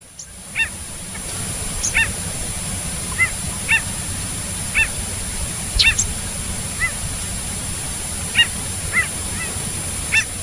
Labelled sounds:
White-backed Stilt (Himantopus melanurus)
- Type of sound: call
- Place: Wetland Batuco, Batuco, Región Metropolitana, Chile
- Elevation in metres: 500
- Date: 2007-04-26 11:00